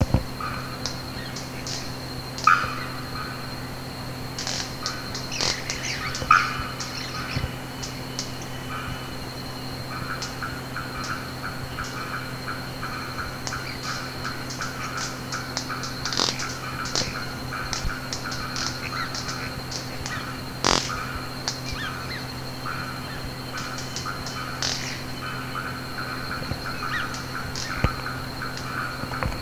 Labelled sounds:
White-bearded Manakin (Manacus manacus)
- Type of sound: lekking
- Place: Asa Wright Nature Center, Trinidad & Tobago
- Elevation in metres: 500
- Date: 1989-07-19